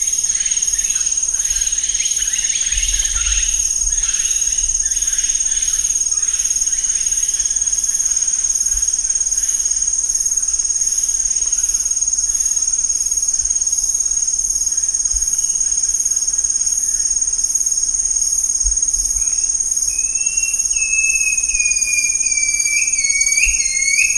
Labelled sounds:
Long-tailed Woodcreeper (Deconychura longicauda)
- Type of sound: song